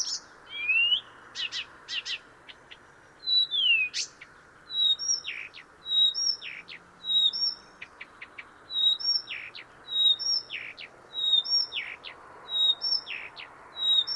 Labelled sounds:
Blyth's Reed Warbler (Acrocephalus dumetorum)